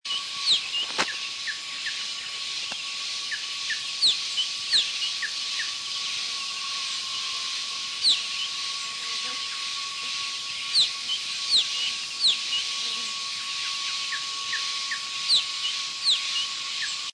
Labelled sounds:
Sombre Hummingbird (Eupetomena cirrochloris)
- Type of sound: call
- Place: Bonito, state of Pernambuco, Brazil
- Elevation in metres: 450
- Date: 2004-04-04 06:00